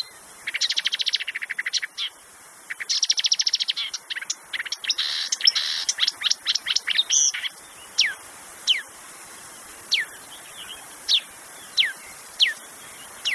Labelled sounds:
Marsh Warbler (Acrocephalus palustris)
- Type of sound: song